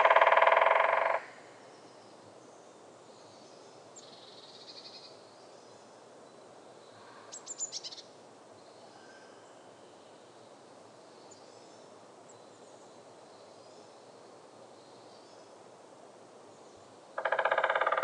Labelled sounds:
White-backed Woodpecker (Dendrocopos leucotos)
- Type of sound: drumming